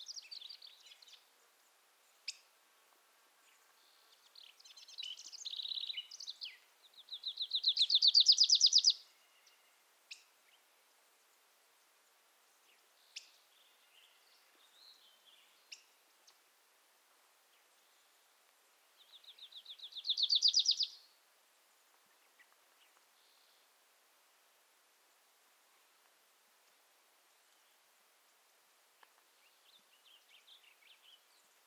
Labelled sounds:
Grace's Warbler (Setophaga graciae)